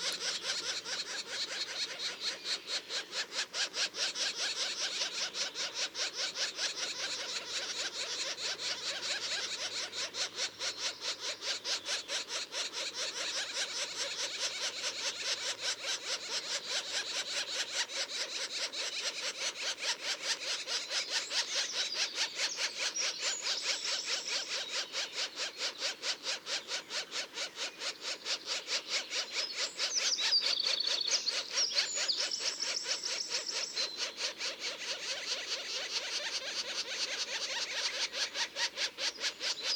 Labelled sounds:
Black Woodpecker (Dryocopus martius)